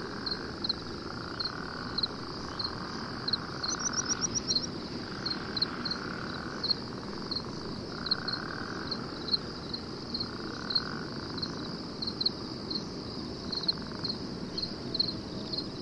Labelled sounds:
Lichtenstein's Sandgrouse (Pterocles lichtensteinii)